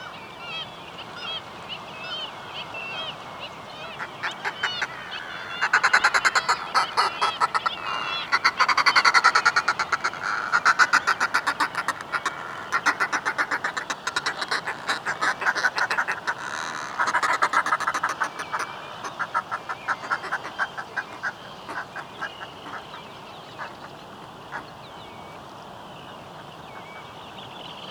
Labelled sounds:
Northern Fulmar (Fulmarus glacialis)
- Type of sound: call